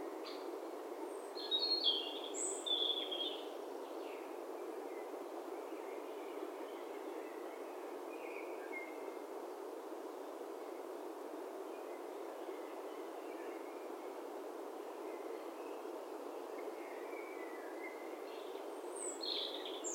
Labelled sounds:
European Robin (Erithacus rubecula)
- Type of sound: song